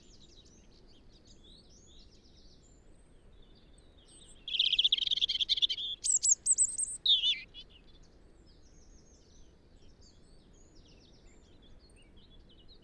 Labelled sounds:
European Robin (Erithacus rubecula)
- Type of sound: song